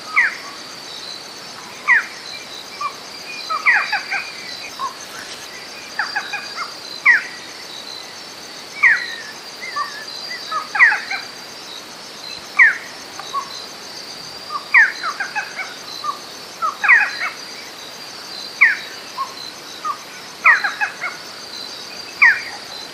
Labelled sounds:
Barred Forest Falcon (Micrastur ruficollis)
- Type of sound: song
- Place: Estreito, Maranhão Fazenda Posse, Brazil
- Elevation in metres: 300
- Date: 2019-07-17 5:58